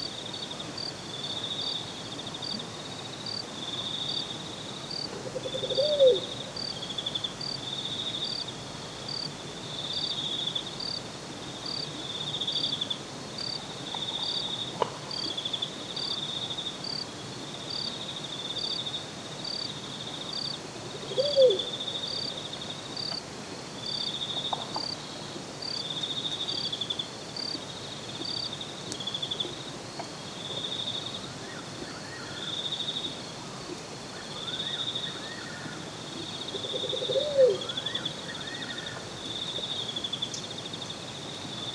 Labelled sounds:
Southern White-faced Owl (Ptilopsis granti)
- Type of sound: song